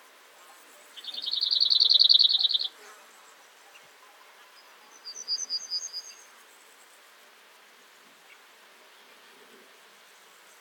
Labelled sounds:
Cirl Bunting (Emberiza cirlus)
- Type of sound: song